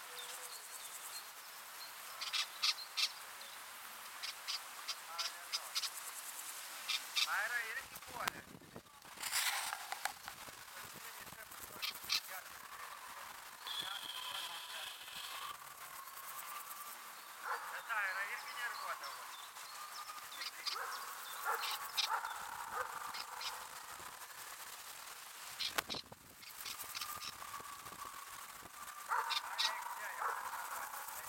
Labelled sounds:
Red-backed Shrike (Lanius collurio)